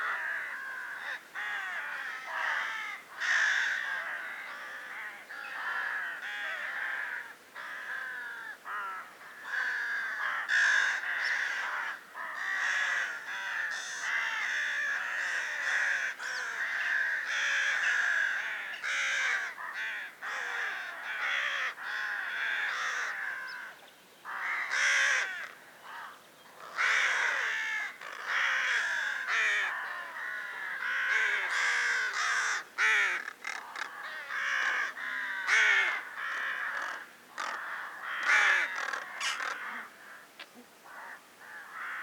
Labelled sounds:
Rook (Corvus frugilegus)